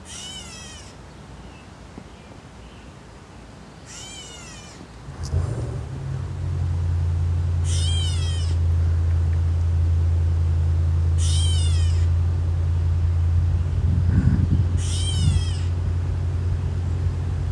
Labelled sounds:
Grey Catbird (Dumetella carolinensis)
- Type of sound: alarm call
- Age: adult
- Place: West Point, Orange County, New York, United States
- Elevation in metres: 100
- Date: 2023-06-10 17:56
- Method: in the hand